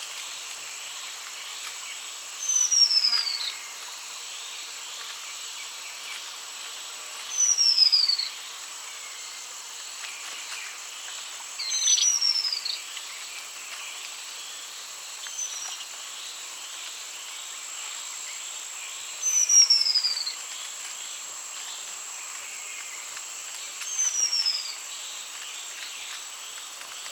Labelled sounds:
Grey-throated Babbler (Stachyris nigriceps)
- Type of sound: song